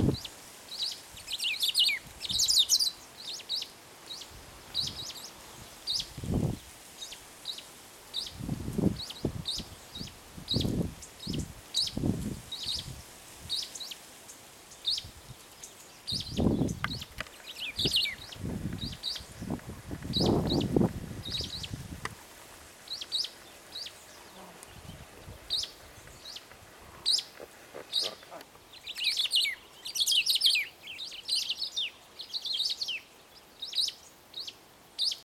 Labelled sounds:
Black-throated Saltator (Saltatricula atricollis)
- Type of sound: song